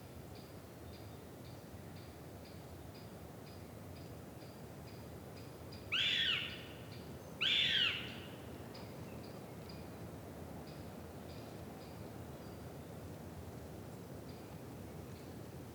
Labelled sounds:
Northern Goshawk (Accipiter gentilis)